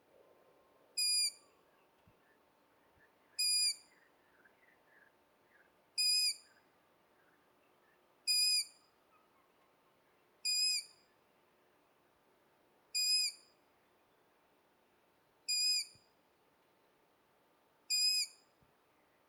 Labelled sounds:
Long-eared Owl (Asio otus)
- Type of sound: begging call
- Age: nestling
- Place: Ognica (near Świnoujście), Świnoujście, Zachodniopomorskie, Poland
- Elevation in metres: 0
- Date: 2022-06-12 02:30